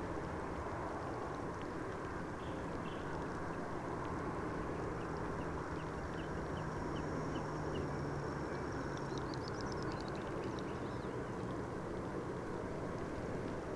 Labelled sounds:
Great Snipe (Gallinago media)
- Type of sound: song